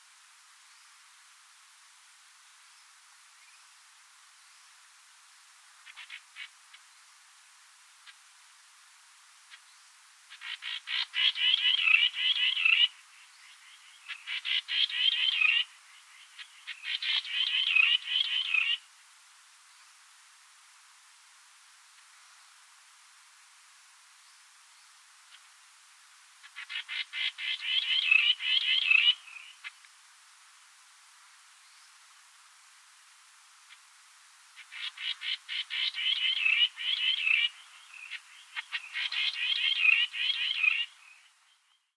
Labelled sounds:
Cape Batis (Batis capensis)
- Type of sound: call